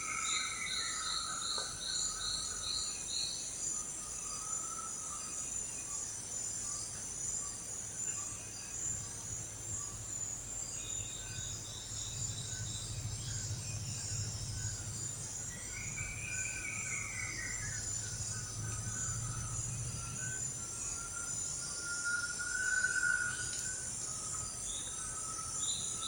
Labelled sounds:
Great Tinamou (Tinamus major)
- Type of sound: song